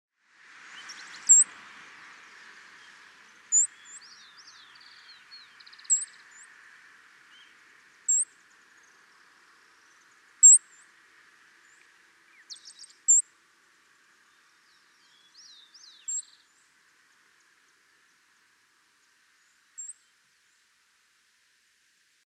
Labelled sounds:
Tucuman Mountain Finch (Poospiza baeri)
- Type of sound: call
- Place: El Infiernillo pass north of Tafi del Valle, Tucuman, Argentina
- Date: 2013-10-12 07:00